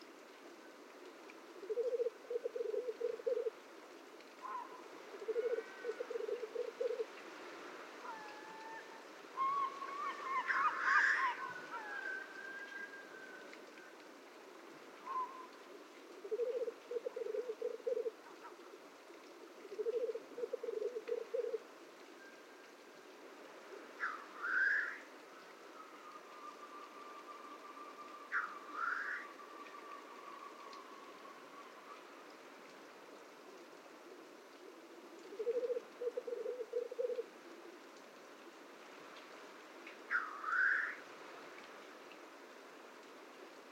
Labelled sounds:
Black Grouse (Lyrurus tetrix)
- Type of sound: song
- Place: Straumsbukta, Norway
- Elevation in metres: 20
- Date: 2017-04-17 07:00
- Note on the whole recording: Zoom H5 Telinga stereo